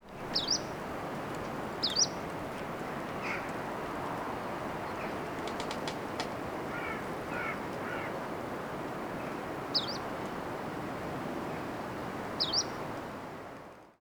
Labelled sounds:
Hume's Leaf Warbler (Phylloscopus humei)
- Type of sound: call
- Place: Cordes-sur-Ciel, Tarn, Occitanie, France
- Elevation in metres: 220
- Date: 2017-02-12 16:15